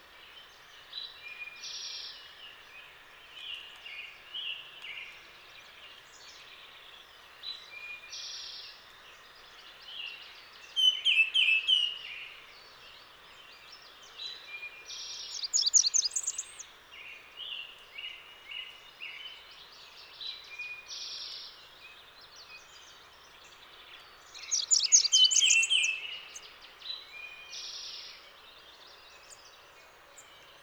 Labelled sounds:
Blackburnian Warbler (Setophaga fusca)